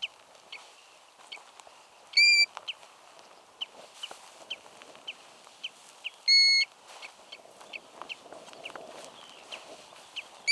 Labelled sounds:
European Golden Plover (Pluvialis apricaria)
- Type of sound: alarm call